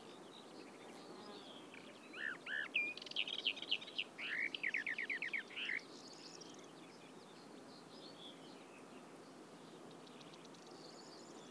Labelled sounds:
Eastern Orphean Warbler (Curruca crassirostris)
- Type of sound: song
- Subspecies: crassirostris
- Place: Bessaparski Hills, Pazardzhik, Bulgaria
- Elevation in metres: 350
- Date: 2022-05-14 10:49